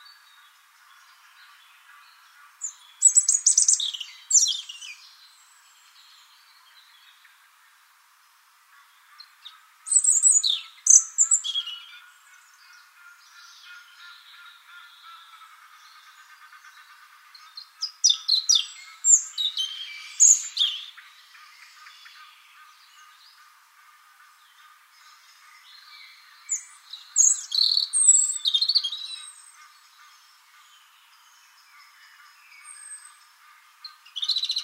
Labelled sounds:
European Robin (Erithacus rubecula)
- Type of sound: song